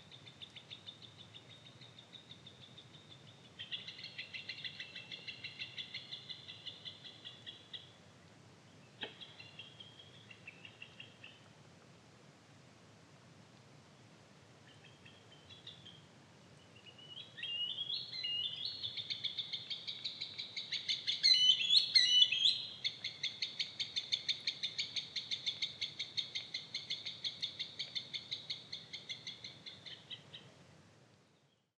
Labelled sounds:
Green Sandpiper (Tringa ochropus)
- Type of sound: song